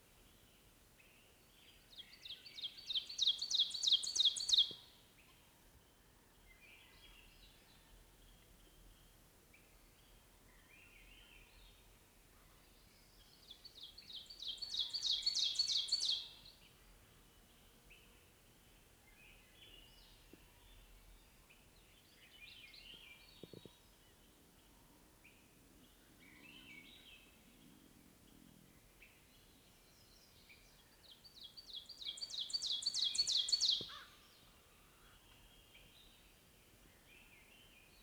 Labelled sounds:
Ovenbird (Seiurus aurocapilla)
- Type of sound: song